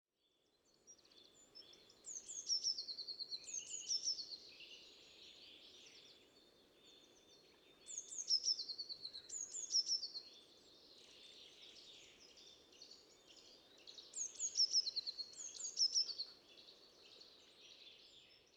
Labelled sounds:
Eurasian Blue Tit (Cyanistes caeruleus)
- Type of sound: song
- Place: Laguna de Constanzana (near Bernardos), Segovia, Castilla y León, Spain
- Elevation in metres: 800
- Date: 2022-03-18 13:00